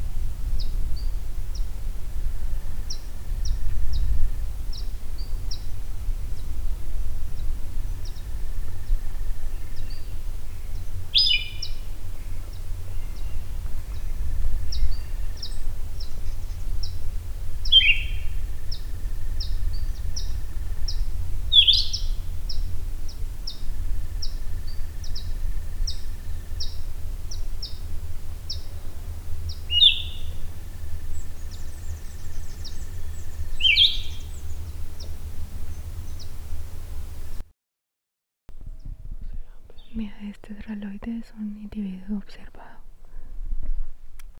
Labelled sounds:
Andean Solitaire (Myadestes ralloides)
- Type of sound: song